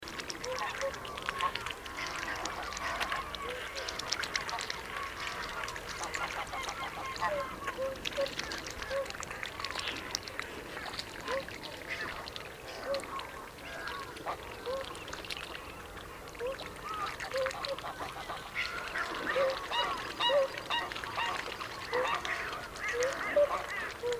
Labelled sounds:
Tundra Swan (Cygnus columbianus)
- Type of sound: call
- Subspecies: bewickii
- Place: Modlin - Estuary of Narew and Wkra Rivers, Poland
- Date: 2011-03-12 9:00
- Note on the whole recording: call of 5 birds in wintering/passage flock